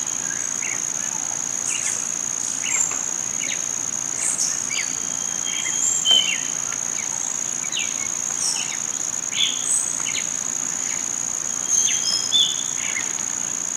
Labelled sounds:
Makira Thrush (Zoothera margaretae)
- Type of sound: song